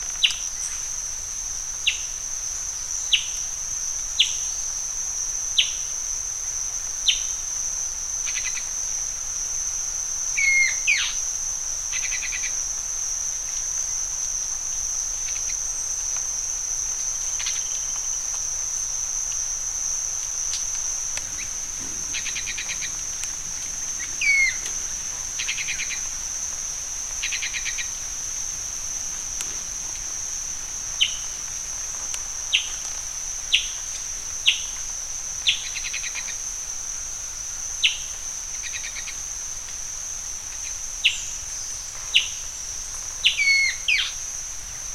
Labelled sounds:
Dwarf Tyrant-Manakin (Tyranneutes stolzmanni)
- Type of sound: call
- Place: Carajás, Aguas Claras area, Pará, Brazil
- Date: 2005-01-20 14:00
- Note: ID certainty 100%. (Archiv. tape 356 side B track 30 seq. B)